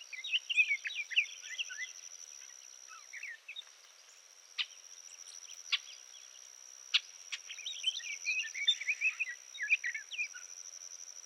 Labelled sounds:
Scott's Oriole (Icterus parisorum)
- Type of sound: subsong